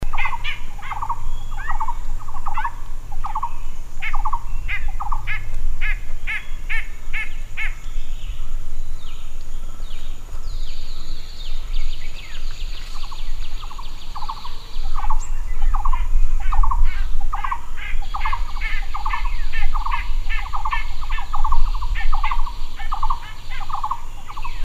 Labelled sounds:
White-throated Bulbul (Alophoixus flaveolus)
- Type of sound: call
- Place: Digboi Oilfields, Assam, India
- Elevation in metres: 240
- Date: 2011-04-09 09:45